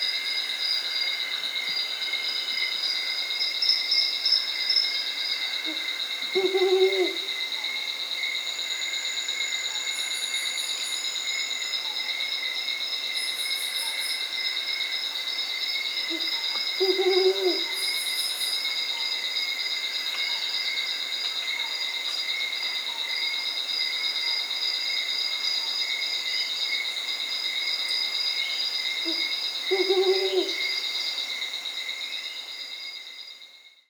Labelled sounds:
Brown Wood Owl (Strix leptogrammica)
- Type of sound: song